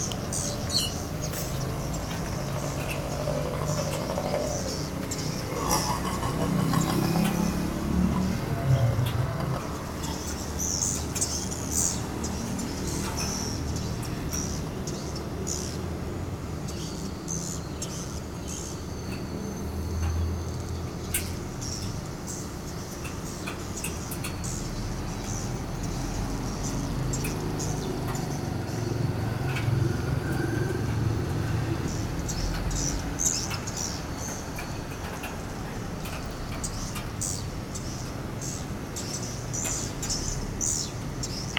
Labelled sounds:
Germain's Swiftlet (Aerodramus germani)
- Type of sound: call
- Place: Mersing (near Endau), Johor, Malaysia
- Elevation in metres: 5
- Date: 2018-06-03 17:00